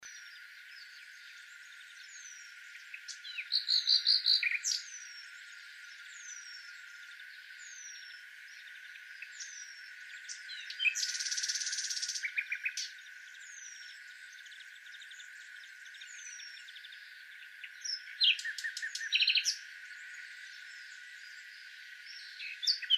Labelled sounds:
Common Nightingale (Luscinia megarhynchos)
- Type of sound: song
- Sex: male
- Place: paseo de san juan de aznalfarache, sevilla, andalucía, Spain
- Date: 2015-04-11